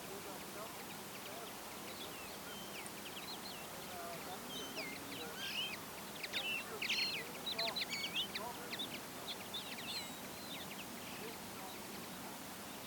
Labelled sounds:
Common Linnet (Linaria cannabina)
- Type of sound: flight call
- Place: Essen, Antwerpen, Vlaanderen, Belgium
- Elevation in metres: 30
- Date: 2018-11-04 00:00